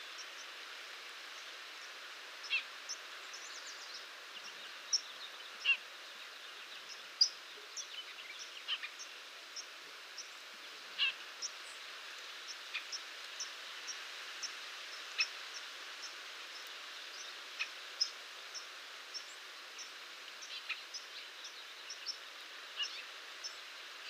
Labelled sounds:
Bullock's Oriole (Icterus bullockii)